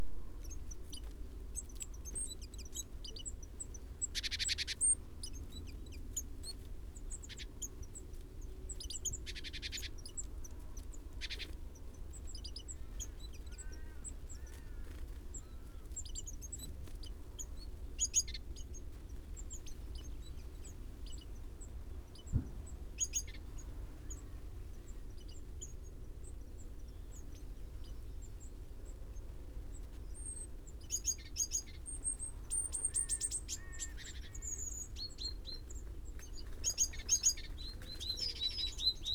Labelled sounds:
Great Tit (Parus major)
- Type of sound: call
- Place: Ryedale District (near West Lutton), North Yorkshire, England, United Kingdom
- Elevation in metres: 100
- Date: 2015-02-17 08:10
- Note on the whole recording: Great tit call ... not filtered ... parabolic ... four birds together ... went home and cleaned all my contacts